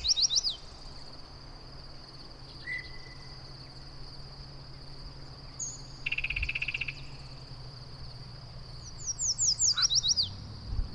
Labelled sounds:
Yellow-breasted Chat (Icteria virens)
- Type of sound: song